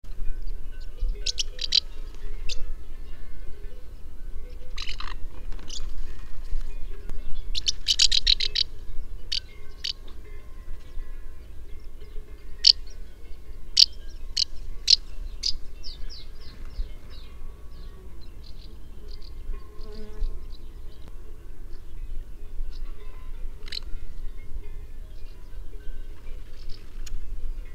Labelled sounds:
Common House Martin (Delichon urbicum)
- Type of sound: flight call
- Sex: female, male
- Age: juvenile
- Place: Sila National Park, Cosenza, Calabria, Italy
- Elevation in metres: 1300
- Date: 2014-07-21 12:40
- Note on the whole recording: Small colony of 7 nests